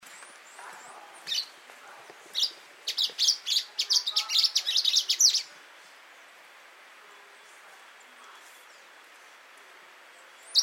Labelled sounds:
Orange-fronted Yellow Finch (Sicalis columbiana)
- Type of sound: call, song
- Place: Rio Preto da Eva, Presidente Figuereido, Amazonas, Brazil
- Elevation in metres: 100
- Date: 2015-09-08 13:30
- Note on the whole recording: Natural song from a male perched about 2m up in ornamental plants around hotel grounds, then flying off at the end. Probably the same male as that in the pair in XC286564